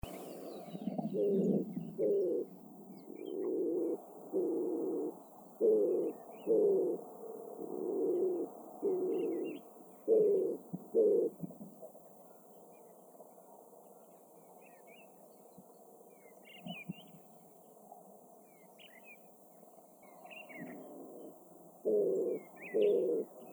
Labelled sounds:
Dusky Turtle Dove (Streptopelia lugens)
- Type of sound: call
- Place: Ngorongoro Conservation Area (crater rim), Arusha, Tanzania
- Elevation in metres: 2300
- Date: 2011-11-14 06:50
- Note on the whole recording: Adult perched at the top of a tree with an African Green Pigeon